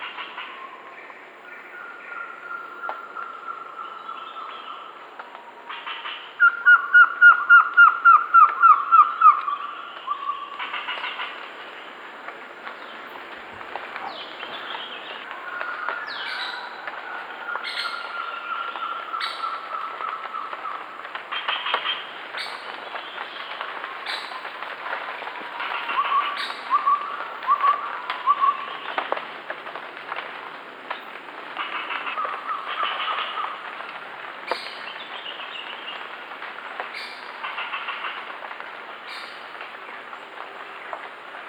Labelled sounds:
Diard's Trogon (Harpactes diardii)
- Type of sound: song